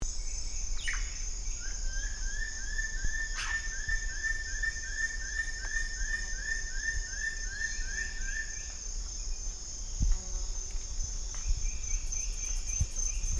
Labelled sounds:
Fulvous Antshrike (Frederickena fulva)
- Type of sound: song
- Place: Shiripuno Amazon Lodge, Huaorani reserve, border of Orellana and Pastaza, Ecuador
- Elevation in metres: 210
- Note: Few territories in the trail network